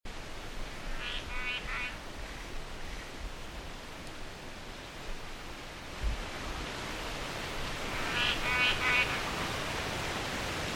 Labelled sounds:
Saffron-crested Tyrant-Manakin (Neopelma chrysocephalum)